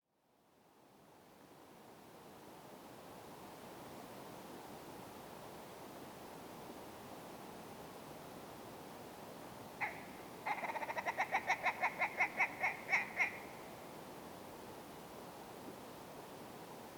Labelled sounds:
Willow Ptarmigan (Lagopus lagopus)
- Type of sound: song
- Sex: male
- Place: unexact, Alutaguse Rural Municipality, Ida-Viru maakond, Estonia
- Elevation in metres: 50
- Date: 2023-05-01 03:30